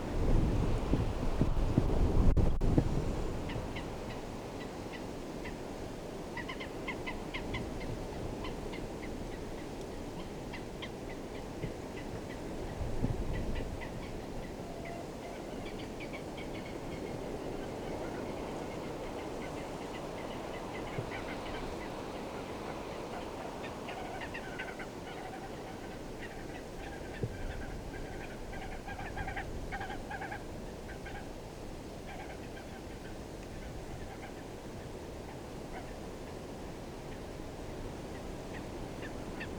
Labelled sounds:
Gyrfalcon (Falco rusticolus)
- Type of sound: song